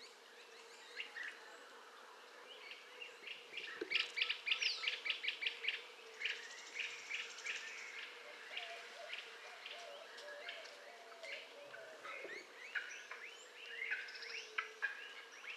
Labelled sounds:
Rufous-bellied Chachalaca (Ortalis wagleri)
- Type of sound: call